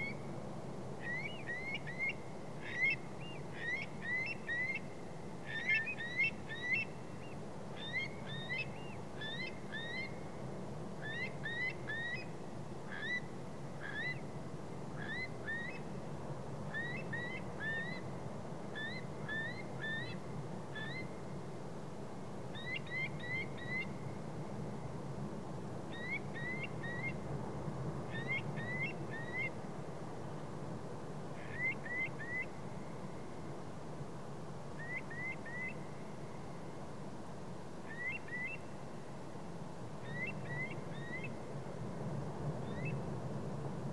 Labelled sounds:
Eurasian Curlew (Numenius arquata)
- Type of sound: nocturnal flight call